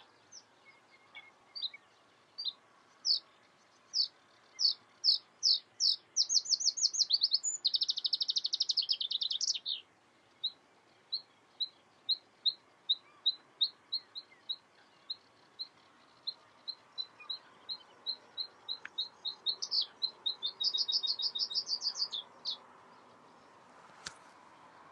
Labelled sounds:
Bluethroat (Luscinia svecica)
- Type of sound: song